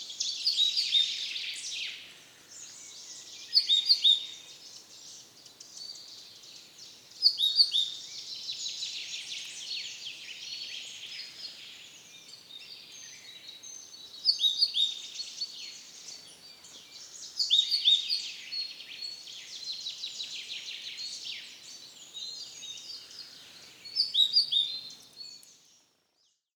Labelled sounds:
Great Tit (Parus major)
- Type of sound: call